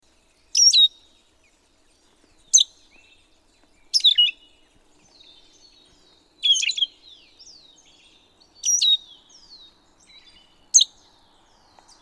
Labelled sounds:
Large-footed Finch (Pezopetes capitalis)
- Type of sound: song
- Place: Restaurante La Georgina, Cerro de la Muerte, San Jose, Costa Rica
- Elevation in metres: 3100
- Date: 2011-02-06 05:55